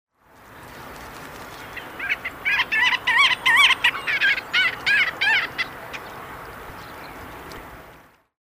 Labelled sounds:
Marbled Godwit (Limosa fedoa)
- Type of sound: call
- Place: San Diego River mouth by Robb Field, San Diego, California, United States
- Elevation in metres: 0
- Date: 2019-12-10 07:33